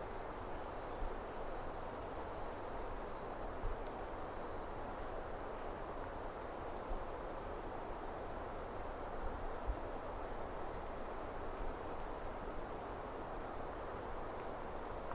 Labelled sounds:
Scaled Antpitta (Grallaria guatimalensis)
- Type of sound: song